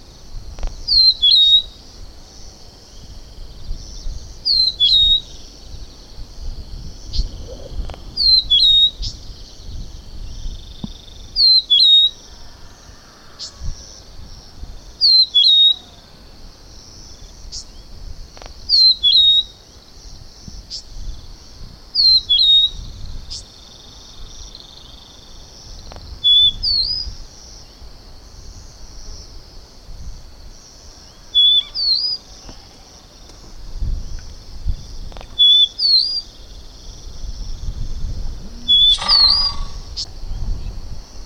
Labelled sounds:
Rufous-naped Lark (Mirafra africana)
- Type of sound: call